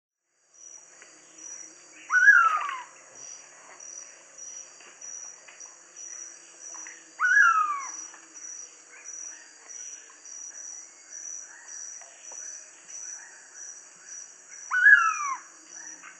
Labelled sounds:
Blue-headed Pitta (Hydrornis baudii)
- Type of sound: song
- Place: Lower Kinabatangan River, Sabah, Borneo, Malaysia
- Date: 2017-02-13 17:30